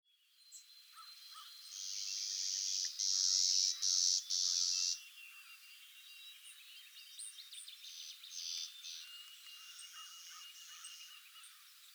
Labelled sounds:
Clay-colored Sparrow (Spizella pallida)
- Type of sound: song
- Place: Wright Creek, Prince George, British Columbia, Canada
- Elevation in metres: 700
- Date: 2019-05-28 15:00
- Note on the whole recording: HIgh pass filtered to remove background hum